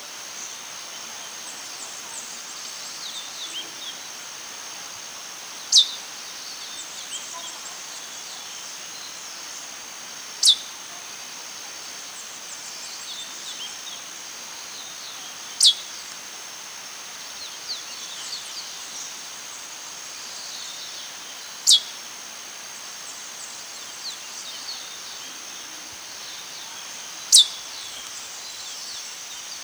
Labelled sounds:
Lined Seedeater (Sporophila lineola)